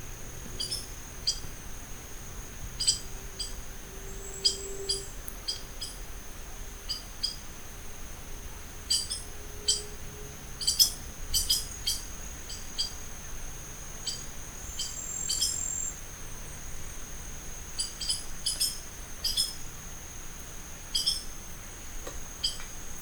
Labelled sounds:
Blue-black Grosbeak (Cyanoloxia cyanoides)
- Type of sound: call